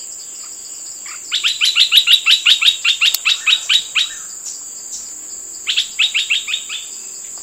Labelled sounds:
Olive-winged Bulbul (Pycnonotus plumosus)
- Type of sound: call
- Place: Air Hitam Dalum, Perak, Malaysia
- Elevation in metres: 20
- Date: 2013-09-01 11:00